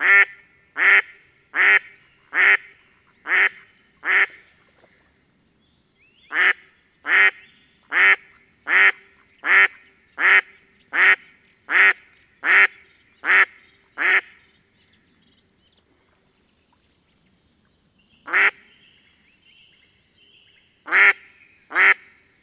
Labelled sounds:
Mallard (Anas platyrhynchos)
- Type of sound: song